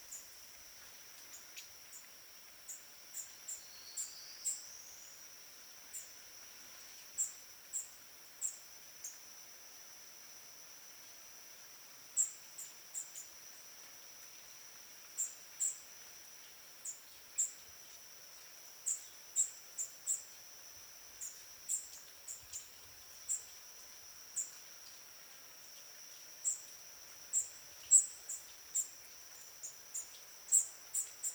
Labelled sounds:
Black-and-white Warbler (Mniotilta varia)
- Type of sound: call